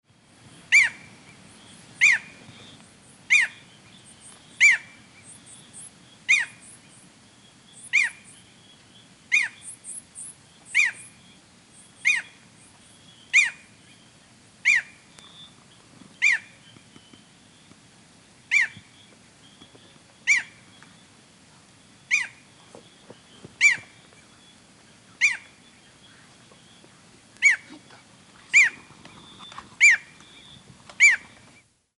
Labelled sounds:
Barred Forest Falcon (Micrastur ruficollis)
- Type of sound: dawn song
- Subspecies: interstes
- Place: Pichincha: ridge between Río Mindo and Río Nambillo, 3 km SE Mindo, Ecuador
- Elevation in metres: 1600
- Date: 1995-12-04 5:35